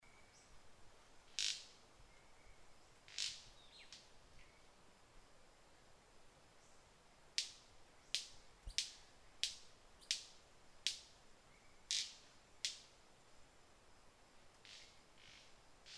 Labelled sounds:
White-collared Manakin (Manacus candei)
- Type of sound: call, drumming
- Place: Reserva de la Biosfera Río Plátano - El Copo, frontera entre Olancho y Colon, Honduras
- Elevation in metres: 950
- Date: 2015-07-03 13:00
- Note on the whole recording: mating display